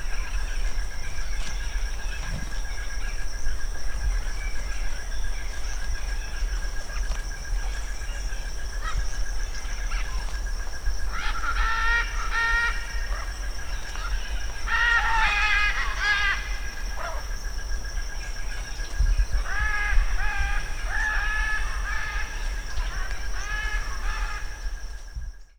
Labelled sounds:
Military Macaw (Ara militaris)
- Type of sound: call